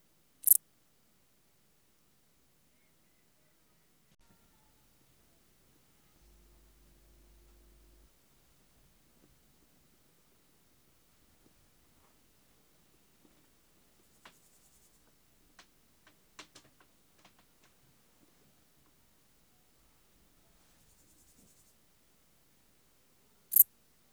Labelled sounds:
Dark Bush-cricket (Pholidoptera griseoaptera)
- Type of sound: calling song
- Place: Schaelsbergerbos, Netherlands
- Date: 1992-09-22